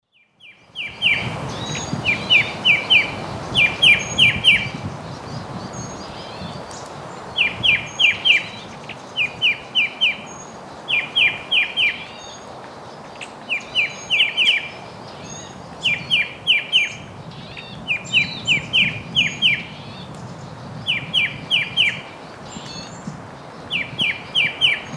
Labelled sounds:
Blyth's Shrike-babbler (Pteruthius aeralatus)
- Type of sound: song
- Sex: male, uncertain
- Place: Chuxiong Zixi Mountain Scenic Spot (near Chu Xiong Yi Zu Zi Zhi Zhou), Yunnan, China
- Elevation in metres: 2300
- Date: 2022-06-12 18:30